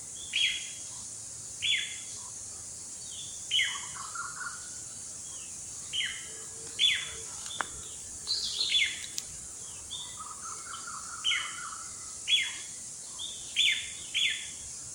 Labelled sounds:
Scarlet-rumped Cacique (Cacicus microrhynchus)
- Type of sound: song